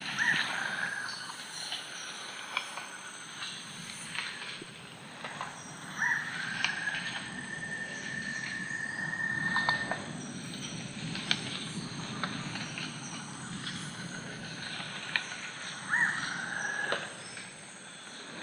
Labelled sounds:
Black-crowned Antshrike (Thamnophilus atrinucha)
- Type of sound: song
- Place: El Valle-Utría National Park Trail, Colombia
- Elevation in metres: 30
- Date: 2016-08-25 09:30
- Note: Entre matorrales bajos al ingreso del PNN Ensenada de Utrìa